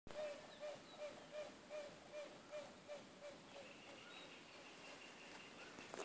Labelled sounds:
Giant Ibis (Pseudibis gigantea)
- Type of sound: song
- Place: Pring Thum, Choam Ksant, Preah Vihear Province, Cambodia
- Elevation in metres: 70
- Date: 2013-03-17 05:29
- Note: Two birds displaying from tree roost at dawn. Last seconds of display call